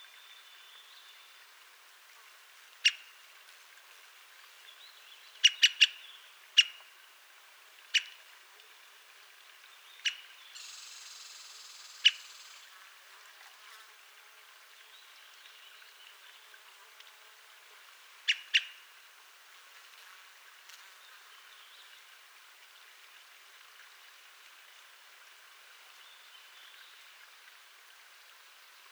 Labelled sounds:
American Three-toed Woodpecker (Picoides dorsalis)
- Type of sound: call